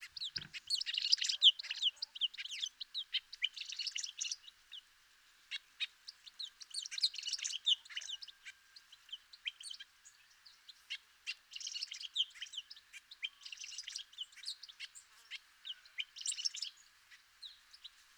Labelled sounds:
Elegant Euphonia (Chlorophonia elegantissima)
- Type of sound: song
- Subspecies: elegantissima
- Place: San Pablo Etla, San Pablo Etla, Oaxaca, Mexico
- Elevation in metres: 1700
- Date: 2020-12-20 12:00